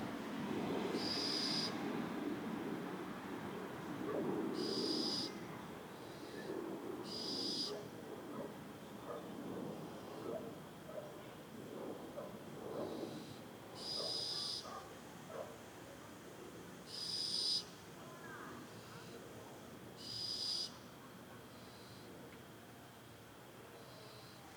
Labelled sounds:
Western Barn Owl (Tyto alba)